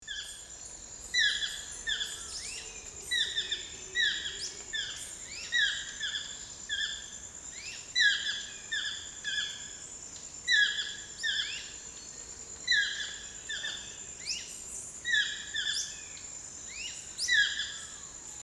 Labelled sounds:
Yellow-throated Toucan (Ramphastos ambiguus)
- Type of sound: call
- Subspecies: swainsonii
- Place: Pipeline road - begin, Panama
- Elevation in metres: 70
- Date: 2013-04-24 08:30